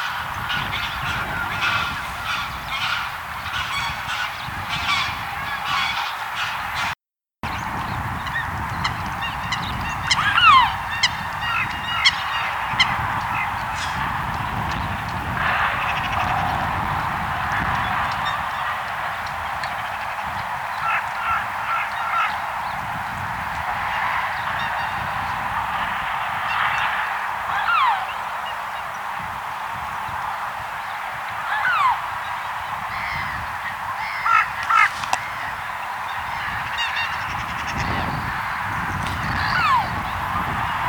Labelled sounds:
Mute Swan (Cygnus olor)
- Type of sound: call